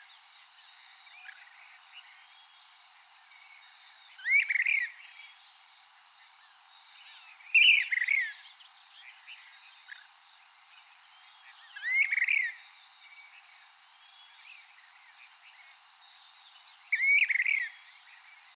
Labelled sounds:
Brown-crested Flycatcher (Myiarchus tyrannulus)
- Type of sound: dawn song